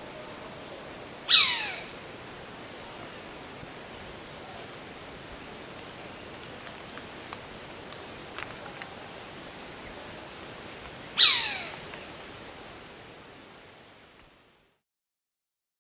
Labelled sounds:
Bar-bellied Pitta (Hydrornis elliotii)
- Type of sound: song